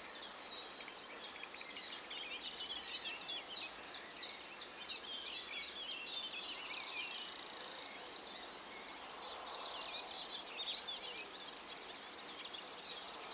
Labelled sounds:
Savi's Warbler (Locustella luscinioides)